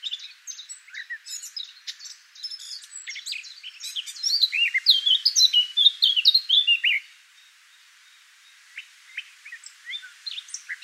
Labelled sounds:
Eurasian Blackcap (Sylvia atricapilla)
- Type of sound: song